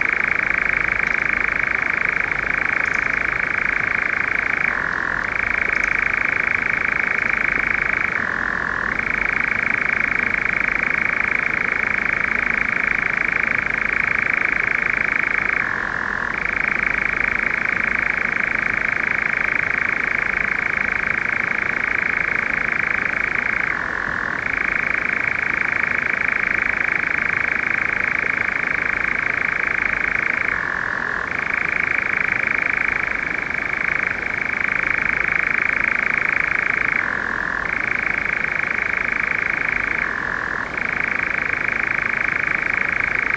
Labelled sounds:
European Nightjar (Caprimulgus europaeus)
- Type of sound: song